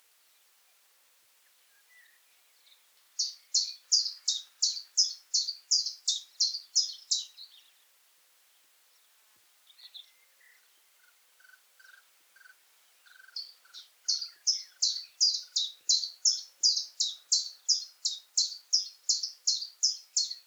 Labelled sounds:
Common Chiffchaff (Phylloscopus collybita)
- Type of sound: aberrant, song
- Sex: male
- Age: adult
- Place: Gorzenpaadje, Perschelling, Netherlands
- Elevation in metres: 0
- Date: 2022-05-22 07:57
- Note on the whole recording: only slightly aberrant, a little hoarse after a normal start